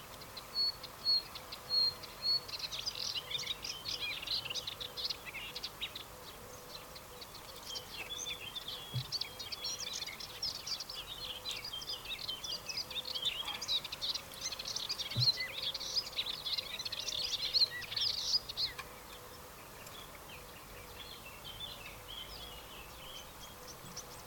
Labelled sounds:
Melodious Warbler (Hippolais polyglotta)
- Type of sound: song